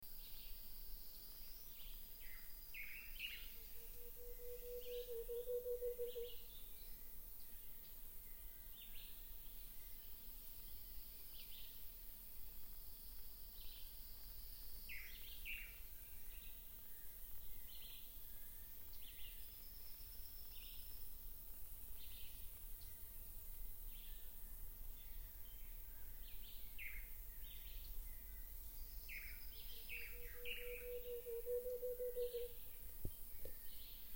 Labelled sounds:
Variegated Antpitta (Grallaria varia)
- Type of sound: song
- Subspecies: imperator
- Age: adult
- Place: Ribeirão Grande, Guapiara, São Paulo, Brazil
- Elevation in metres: 850
- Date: 2019-12-29 10:52
- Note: Bird seen foraging, hopping through undergrowth of primary rainforest, c 6m from the trail along the lakeshore (bird itself less than 20m from lakeshore). Near Pousada Lontra, Intervales State Park. Recording made with iPhone dictaphone + small microphone; not modified; two song boots recorded